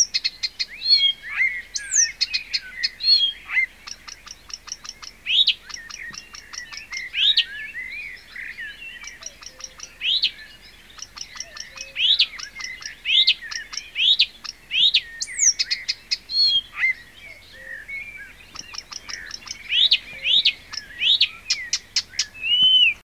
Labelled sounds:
Blyth's Reed Warbler (Acrocephalus dumetorum)
- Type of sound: song